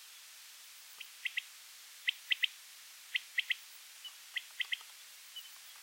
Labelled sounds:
Common Quail (Coturnix coturnix)
- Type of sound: song
- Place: Rougon, Alpes-de-Haute-Provence, Provence-Alpes-Côte d'Azur, France
- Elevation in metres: 1200
- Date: 2019-07-10 23:00
- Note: high pass filter used, noise reduction